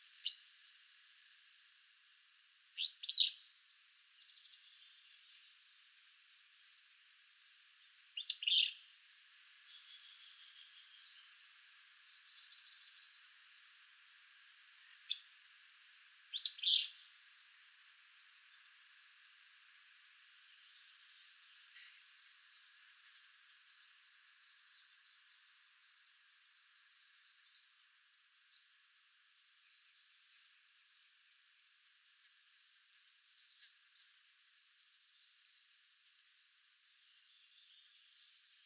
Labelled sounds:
Willow Flycatcher (Empidonax traillii)
- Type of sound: song